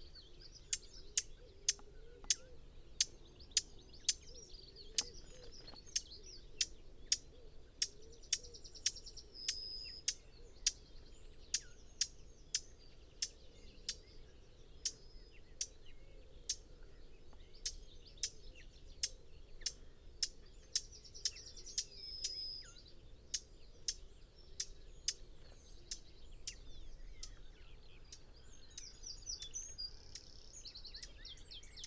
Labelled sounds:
Lesser Whitethroat (Curruca curruca)
- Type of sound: call